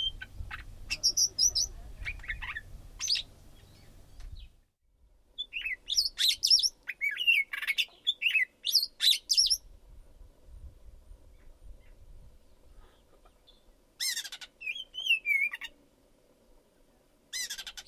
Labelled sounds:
Mocking Cliff Chat (Thamnolaea cinnamomeiventris)
- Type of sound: song